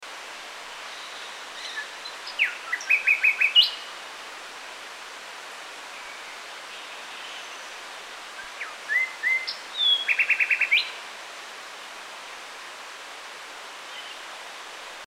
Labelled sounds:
Sinaloa Wren (Thryophilus sinaloa)
- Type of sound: song
- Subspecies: sinaloa
- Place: Barranca El Choncho, Jalisco, Mexico
- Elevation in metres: 340
- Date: 2015-04-03 10:34
- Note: Same bird as on XC351889